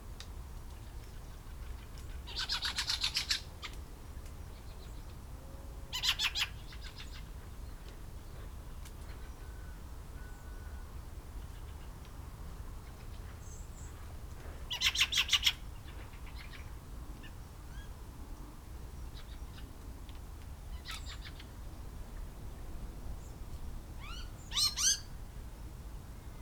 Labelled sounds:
Fieldfare (Turdus pilaris)
- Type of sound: call, flight call
- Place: Ryedale District (near West Lutton), North Yorkshire, England, United Kingdom
- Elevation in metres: 100
- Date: 2016-12-09 07:39